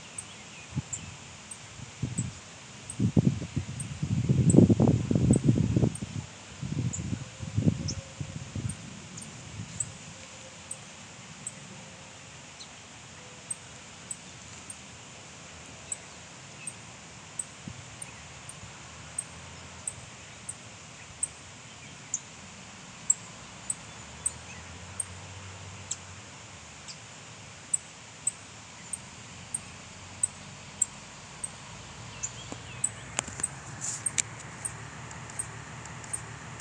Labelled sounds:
Song Sparrow (Melospiza melodia)